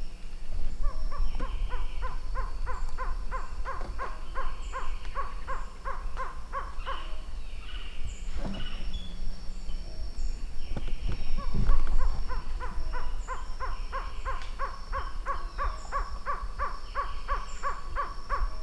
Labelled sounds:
Slaty-tailed Trogon (Trogon massena)
- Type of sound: song